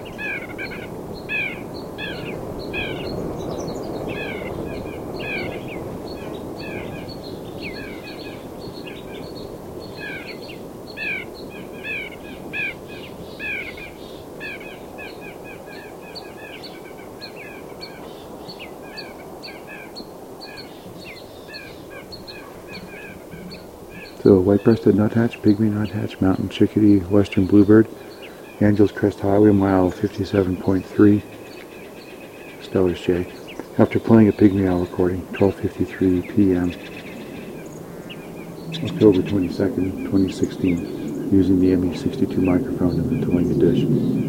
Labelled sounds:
White-breasted Nuthatch (Sitta carolinensis)
- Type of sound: call